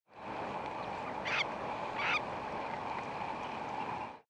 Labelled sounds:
Bar-tailed Godwit (Limosa lapponica)
- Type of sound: call
- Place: Walvisbay area, Namibia
- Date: 2016-11-08 17:00